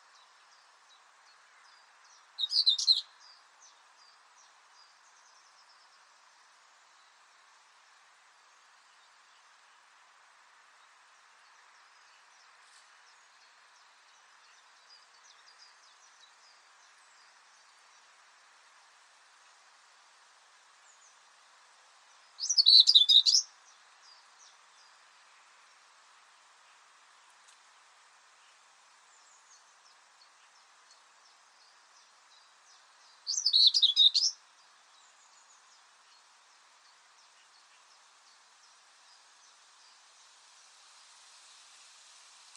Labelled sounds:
Common Whitethroat (Curruca communis)
- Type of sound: song